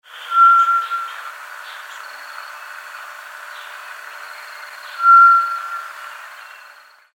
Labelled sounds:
Solitary Tinamou (Tinamus solitarius)
- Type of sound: song
- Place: Santa Rosa, Caaguazu, Paraguay
- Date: 2002-09-07